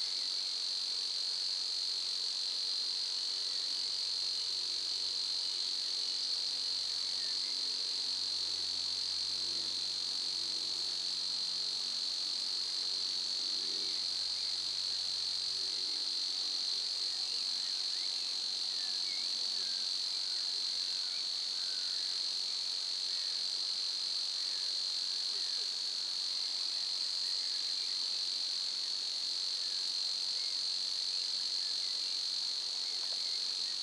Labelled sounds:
Savi's Warbler (Locustella luscinioides)